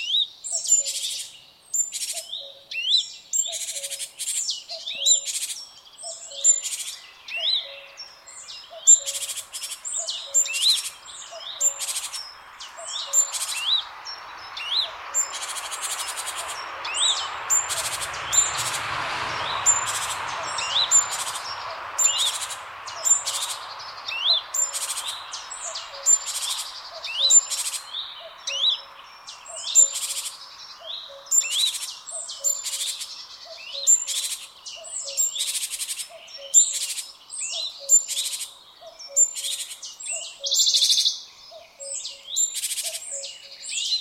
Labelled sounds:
Great Tit (Parus major)
- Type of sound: alarm call